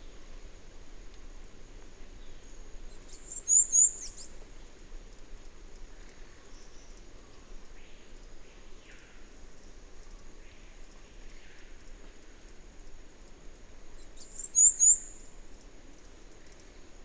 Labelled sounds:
Slate-colored Seedeater (Sporophila schistacea)
- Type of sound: song